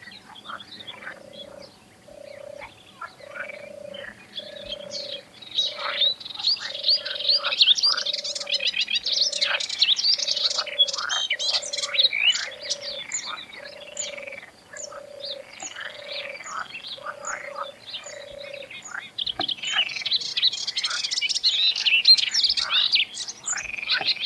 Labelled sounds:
Melodious Warbler (Hippolais polyglotta)
- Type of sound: song